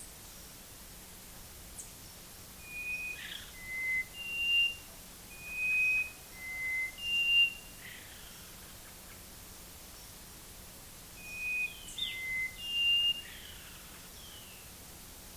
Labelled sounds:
Chestnut-breasted Wren (Cyphorhinus thoracicus)
- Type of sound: song